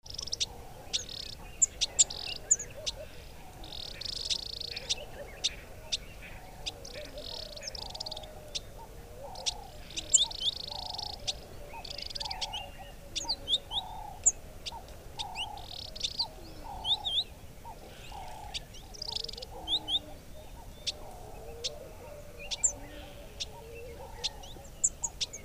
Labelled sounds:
Jameson's Firefinch (Lagonosticta rhodopareia)
- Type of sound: song
- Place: South Luangwa National Park Home, Zambia
- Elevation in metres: 510
- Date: 2006-07-30 06:00